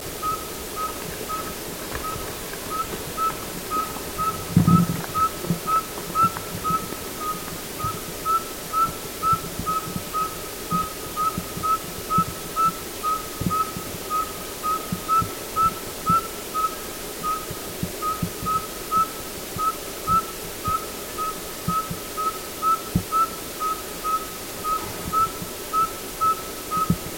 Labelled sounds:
Northern Saw-whet Owl (Aegolius acadicus)
- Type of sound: song
- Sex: male
- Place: Buckhorn Campground, San Gabriel Mountains, Los Angeles County, California, United States
- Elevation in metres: 2000
- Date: 2017-06-07 00:55
- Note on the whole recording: Recorded on a north-facing slope with an open forest of Jeffrey pine, sugar pine, white fir, and incense cedar. There are also white alders and canyon live oaks in the area. The bird was perched in a Jeffrey pine at a range of about 30-40 meters. Equipment: Sony PCM-M10 recorder, Sennheiser ME62 microphone, and a Telinga 22 inch parabola. Edits to the file: trimmed and normalized to -3 dB